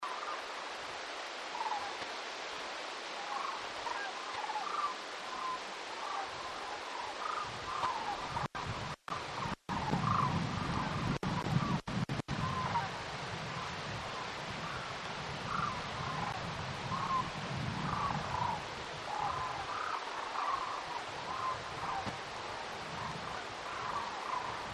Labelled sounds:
Sandhill Crane (Antigone canadensis)
- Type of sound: call
- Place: Estok, Alaska, United States
- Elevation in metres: 452
- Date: 2011-09-02 17:21
- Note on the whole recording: A group of Sandhill Cranes fly over the station. The habitat is deeply-tussocked sedge tundra with low shrubs (less than 0.3 m tall.) Boundaries of the area were a tannic stream to the west - fringed with balsam poplar and spruce - and a sloping hillside to the east